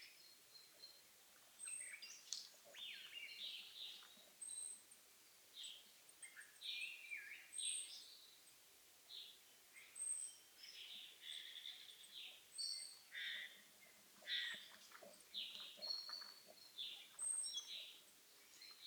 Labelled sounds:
Goldcrest (Regulus regulus)
- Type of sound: call